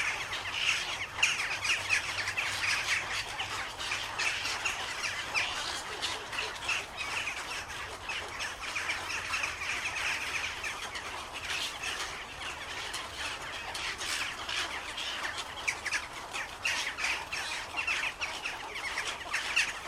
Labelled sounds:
Western Cattle Egret (Bubulcus ibis)
- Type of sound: call